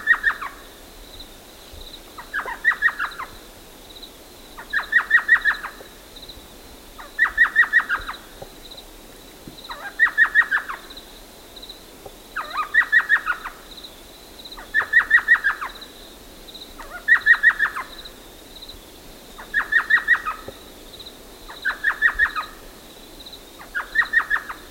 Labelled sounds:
Elf Owl (Micrathene whitneyi)
- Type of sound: call